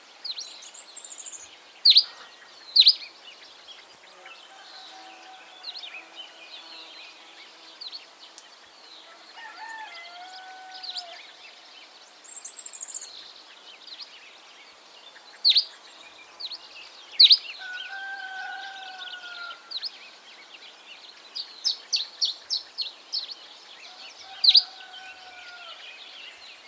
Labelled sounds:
Canary Islands Chiffchaff (Phylloscopus canariensis)